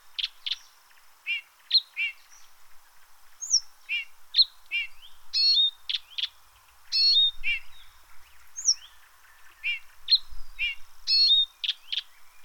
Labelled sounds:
Blyth's Reed Warbler (Acrocephalus dumetorum)
- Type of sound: imitation, song
- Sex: male
- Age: adult
- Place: Kirikumõisa, Põhja-Pärnumaa Rural Municipality, Pärnu maakond, Estonia
- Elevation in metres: 40
- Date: 2022-06-04 01:00
- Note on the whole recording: Totally forgot to upload my 2022 BRW collection. Fixing it now Here is Madli the BRW who was singing in the same area Ludvi did. You can hear Ludvi on BG too! Lots of lovely melodies by the master singer! Cleaned audio from self made noise and sometimes shortened pauses. Used Tascam DR-05x to record this with barabol what has Videomic Me mic attached to my Tascam